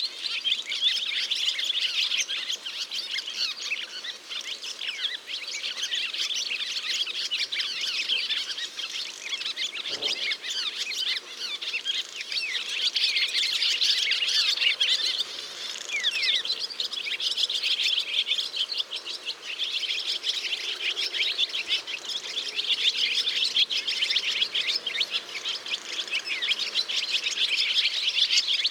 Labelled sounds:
Barn Swallow (Hirundo rustica)